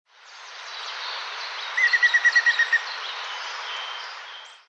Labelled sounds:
Levaillant's Woodpecker (Picus vaillantii)
- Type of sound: song
- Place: Tireghiste, forest house, Morocco
- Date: 2013-03-23 7:35